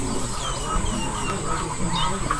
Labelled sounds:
Cinnamon Becard (Pachyramphus cinnamomeus)
- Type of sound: song
- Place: San José de Uré, San José de Uré, Córdoba, Colombia
- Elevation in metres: 80
- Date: 2016-08-17 08:00
- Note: Probable same male as XC389682